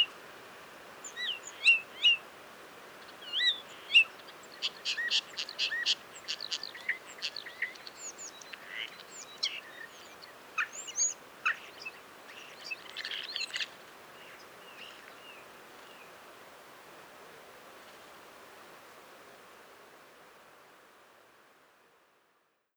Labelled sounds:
Common Starling (Sturnus vulgaris)
- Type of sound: song